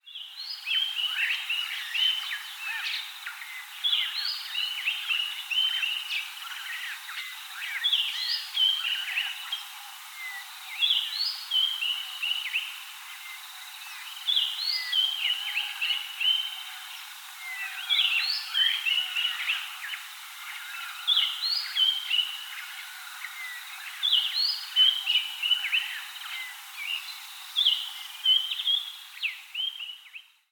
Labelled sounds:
White-browed Scrub Robin (Cercotrichas leucophrys)
- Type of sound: song
- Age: adult
- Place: City of Matlosana, Southern DC, North West, South Africa
- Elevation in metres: 1400
- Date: 2020-11-07 04:30
- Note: It is the bird with repetitive high pitched call